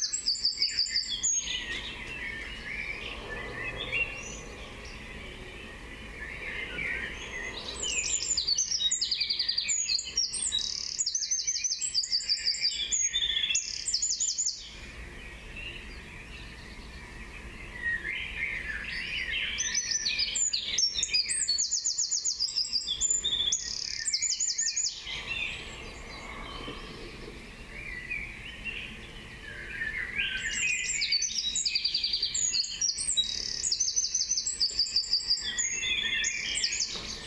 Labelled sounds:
Eurasian Wren (Troglodytes troglodytes)
- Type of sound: song